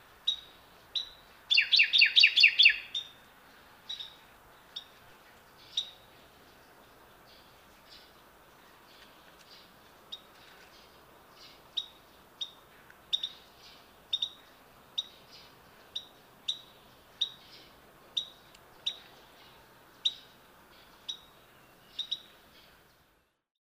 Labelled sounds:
Carolina Wren (Thryothorus ludovicianus)